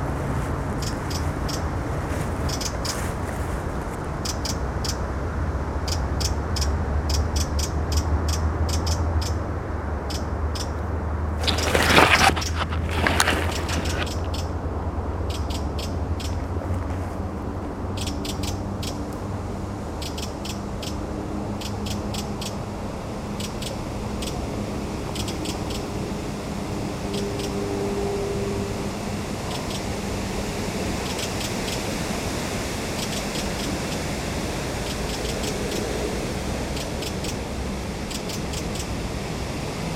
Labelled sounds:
Redwing (Turdus iliacus)
- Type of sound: alarm call